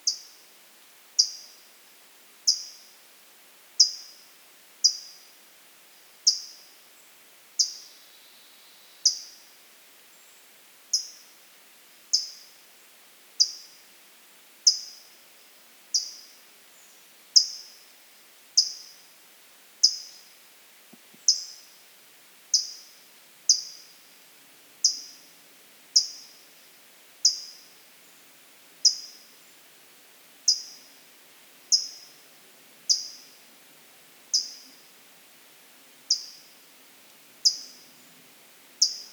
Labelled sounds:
Hooded Warbler (Setophaga citrina)
- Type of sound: call